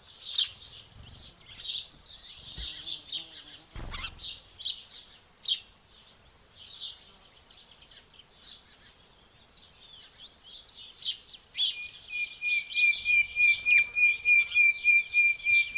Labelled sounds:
House Sparrow (Passer domesticus)